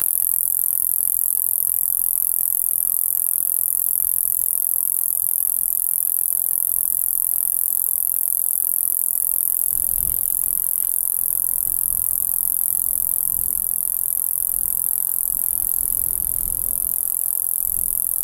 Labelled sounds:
Heath Bushcricket (Gampsocleis glabra)
- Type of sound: calling song
- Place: Oldenbroek, military grounds, Netherlands
- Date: 1999-08-30